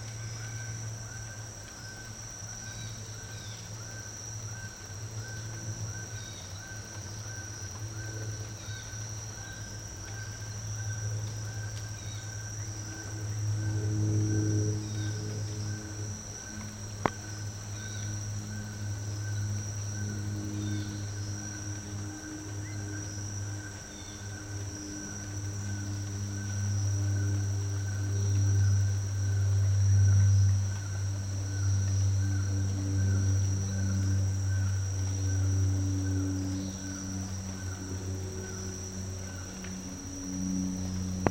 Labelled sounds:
Laughing Falcon (Herpetotheres cachinnans)
- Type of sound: call